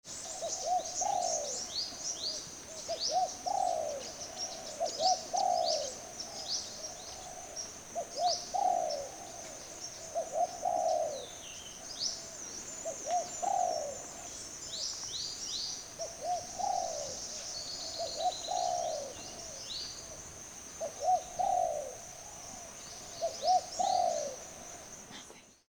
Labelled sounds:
Spotted Dove (Spilopelia chinensis)
- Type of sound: song
- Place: Prey Veng, Preah Vihear, Cambodia
- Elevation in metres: 90
- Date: 2012-12-26 08:21